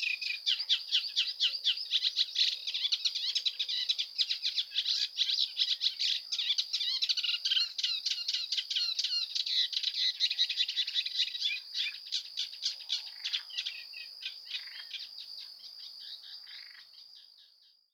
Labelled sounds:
Eurasian Reed Warbler (Acrocephalus scirpaceus)
- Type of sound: song